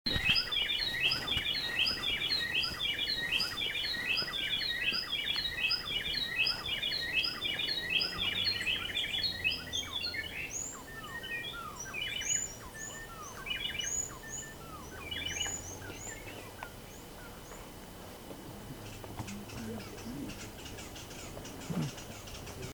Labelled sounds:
Rufous Wren (Cinnycerthia unirufa)
- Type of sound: song
- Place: Aurora Alta_Bogota, Colombia
- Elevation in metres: 2600
- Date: 2011-12-18 08:00